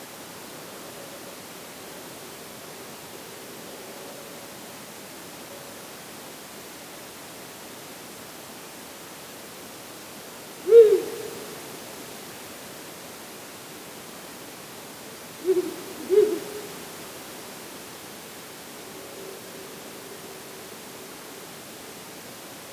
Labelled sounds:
Ural Owl (Strix uralensis)
- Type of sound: duet